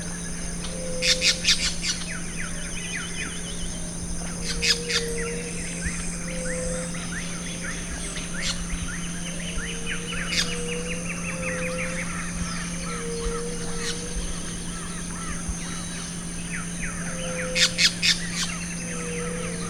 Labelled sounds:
Tui Parakeet (Brotogeris sanctithomae)
- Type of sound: call
- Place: Itapiranga, Amazonas, Brazil
- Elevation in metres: 10
- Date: 2016-07-02 07:00